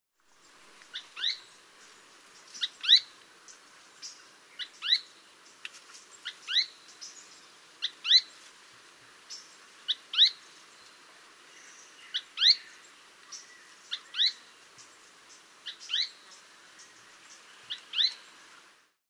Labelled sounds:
Azara's Spinetail (Synallaxis azarae)